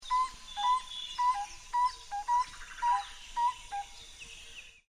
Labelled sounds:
Vieillot's Barbet (Lybius vieilloti)
- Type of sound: song
- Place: Abrafo Forest, Ghana
- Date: 2022-03-24 07:00